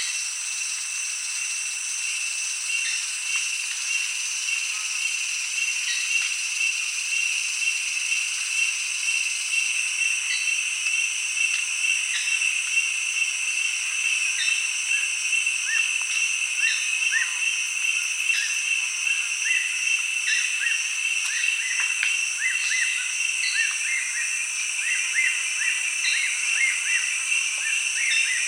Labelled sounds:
Ornate Hawk-Eagle (Spizaetus ornatus)
- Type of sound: flight call